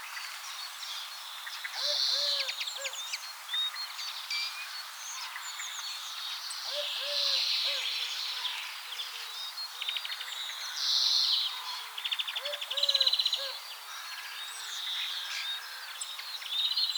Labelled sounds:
European Greenfinch (Chloris chloris)
- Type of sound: call